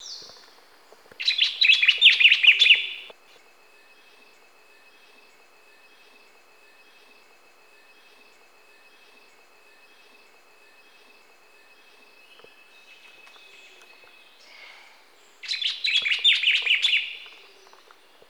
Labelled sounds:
Slaty Robin (Peneothello cyanus)
- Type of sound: song
- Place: Duibey Trail, Arfak Mountains, Indonesia
- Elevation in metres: 1298
- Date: 2019-08-10 09:50